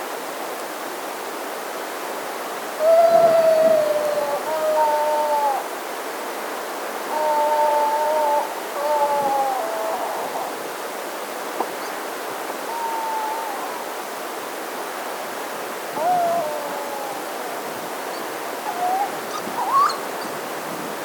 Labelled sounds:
Zino's Petrel (Pterodroma madeira)